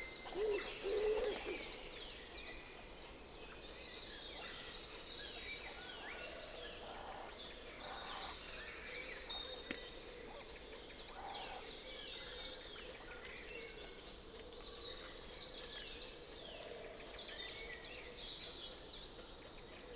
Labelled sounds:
Common Wood Pigeon (Columba palumbus)
- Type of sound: song